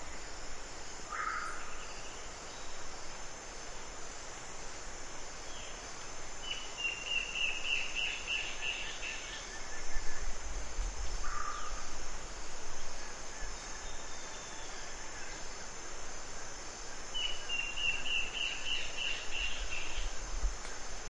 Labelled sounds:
Yellow-breasted Warbling Antbird (Hypocnemis subflava)
- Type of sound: song